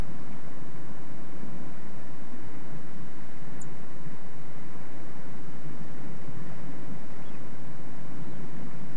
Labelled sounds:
Song Thrush (Turdus philomelos)
- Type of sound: nocturnal flight call
- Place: Ballyvoge, Cork, County Cork, Ireland
- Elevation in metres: 50
- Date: 2021-11-02 02:00